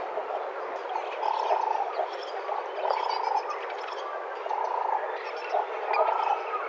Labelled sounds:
Ring-necked Dove (Streptopelia capicola)
- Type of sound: flight call, song
- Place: Naivasha Town (near Karagita), Naivasha, Nakuru County, Kenya
- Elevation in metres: 1900
- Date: 2022-04-12 11:00